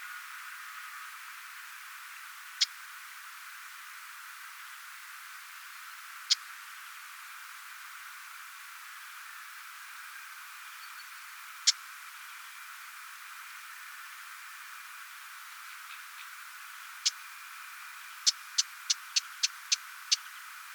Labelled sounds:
Cyprus Warbler (Curruca melanothorax)
- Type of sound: call
- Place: Tochni, Larnaka, Cyprus
- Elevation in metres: 100
- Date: 2016-08-01 07:30
- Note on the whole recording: typical calls of a male getting increasingly agitated and flying off at end of recording